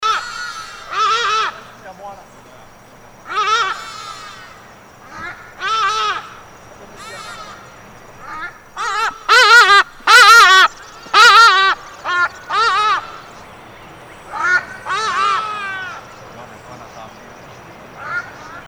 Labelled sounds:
Hadada Ibis (Bostrychia hagedash)
- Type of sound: call
- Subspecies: brevirostris
- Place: Kirinyaga County, Kenya
- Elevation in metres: 2100
- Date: 2018-11-13 06:19